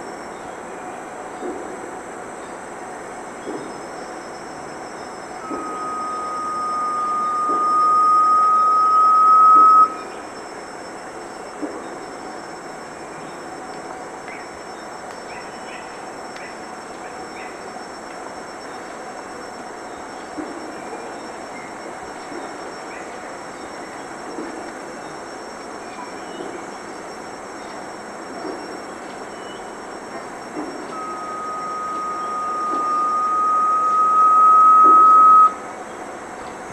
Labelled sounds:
Black-crowned Pitta (Erythropitta ussheri)
- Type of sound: song